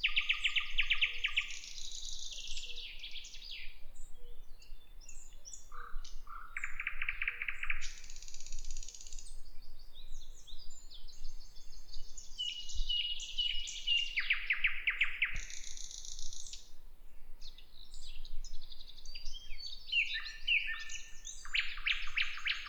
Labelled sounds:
Thrush Nightingale (Luscinia luscinia)
- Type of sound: song